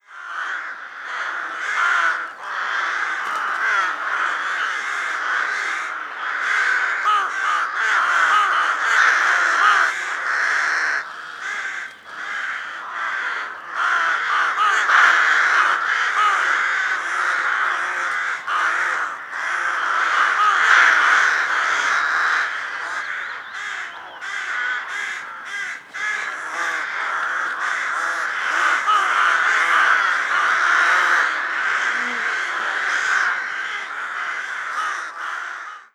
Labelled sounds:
Rook (Corvus frugilegus)
- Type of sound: call
- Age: adult
- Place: Liminka, Northern Ostrobothnia, Finland
- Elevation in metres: 10
- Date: 2023-05-14 09:06
- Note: Adult calls from a colony